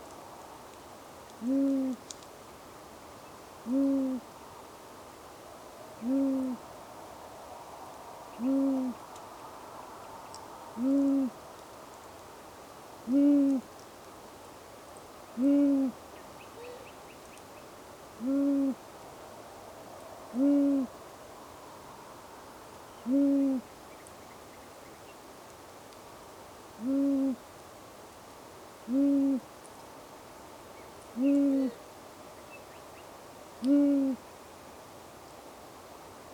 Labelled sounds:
Long-eared Owl (Asio otus)
- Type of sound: song